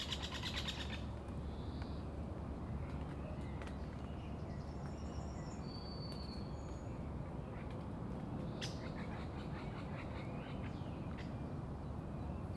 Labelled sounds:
Great Spotted Woodpecker (Dendrocopos major)
- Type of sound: call
- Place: Scooter (near Mykolaiv), Mykolaivs'kyi district, Lviv Oblast, Ukraine
- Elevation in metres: 320
- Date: 2023-06-29 20:00